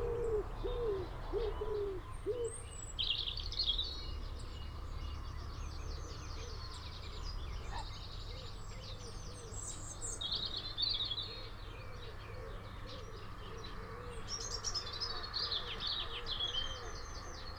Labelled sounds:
European Robin (Erithacus rubecula)
- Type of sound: song